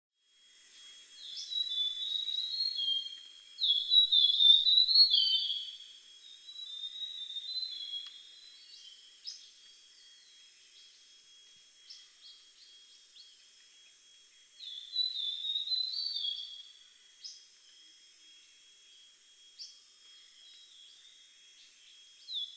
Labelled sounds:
Brown Fulvetta (Alcippe brunneicauda)